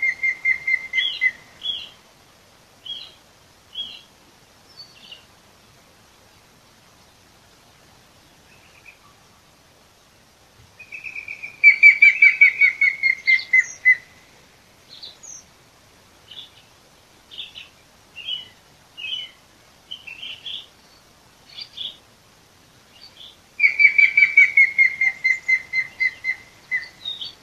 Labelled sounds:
Grey-headed Woodpecker (Picus canus)
- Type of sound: song